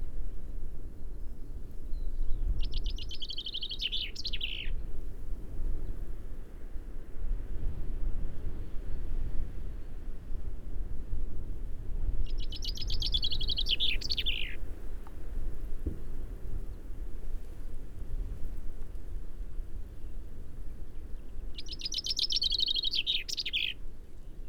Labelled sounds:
Common Chaffinch (Fringilla coelebs)
- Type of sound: song